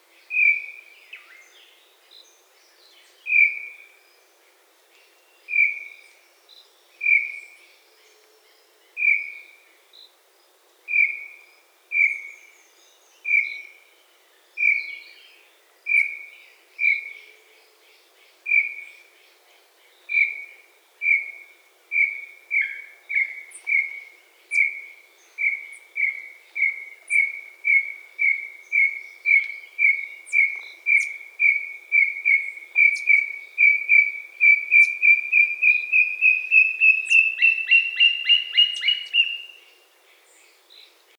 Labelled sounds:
Brown Tinamou (Crypturellus obsoletus)
- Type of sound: song